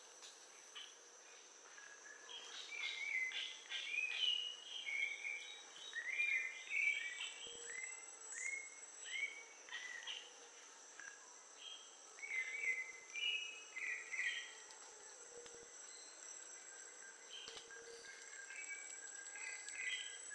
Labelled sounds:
Hauxwell's Thrush (Turdus hauxwelli)